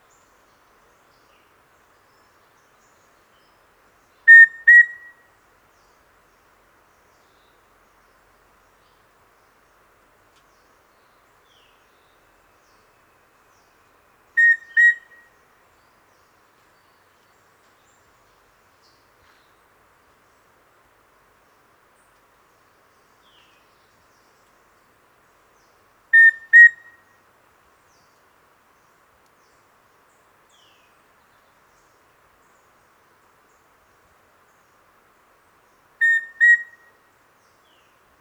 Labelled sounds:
Rufous-breasted Antthrush (Formicarius rufipectus)
- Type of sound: song